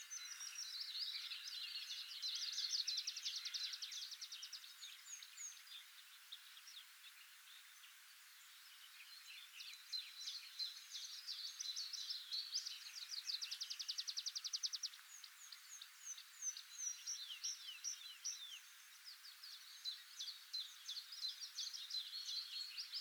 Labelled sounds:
Tree Pipit (Anthus trivialis)
- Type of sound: song